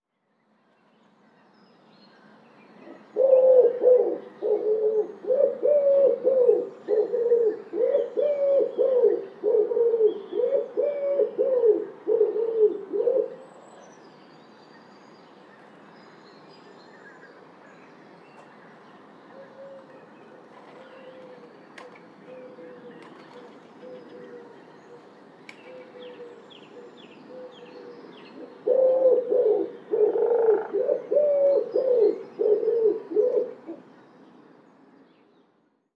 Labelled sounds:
Common Wood Pigeon (Columba palumbus)
- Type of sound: song
- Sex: male
- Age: adult
- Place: Ida Gerhard, Netherlands
- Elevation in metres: 10
- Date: 2023-03-19 07:06